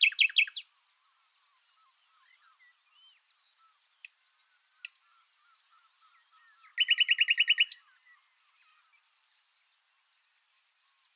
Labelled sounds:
Common Nightingale (Luscinia megarhynchos)
- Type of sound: song